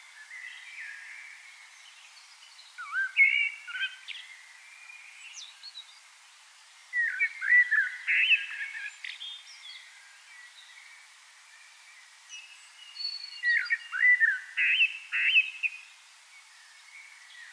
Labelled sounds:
Common Blackbird (Turdus merula)
- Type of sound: song